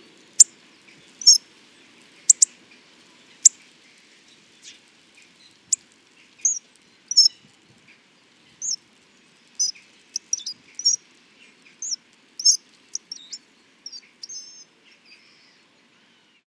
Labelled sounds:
Hawfinch (Coccothraustes coccothraustes)
- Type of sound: song